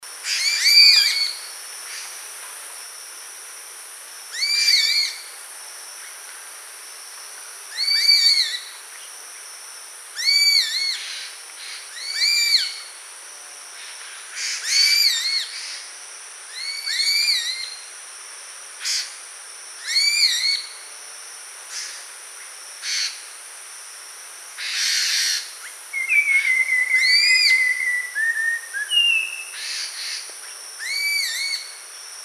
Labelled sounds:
Yellowish Bulbul (Hypsipetes everetti)
- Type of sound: call, song
- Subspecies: everetti
- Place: Near waterfall trail, Samar National Park, Eastern Visayas, Philippines
- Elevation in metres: 190
- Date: 2020-02-22 10:16